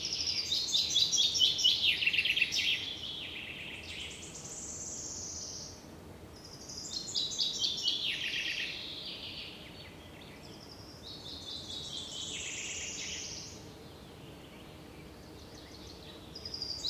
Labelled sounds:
Common Chaffinch (Fringilla coelebs)
- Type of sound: song